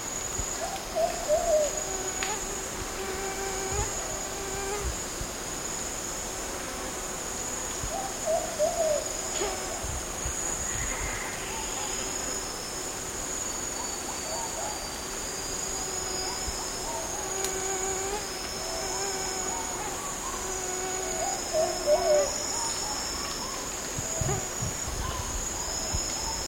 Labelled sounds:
Plumbeous Pigeon (Patagioenas plumbea)
- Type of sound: call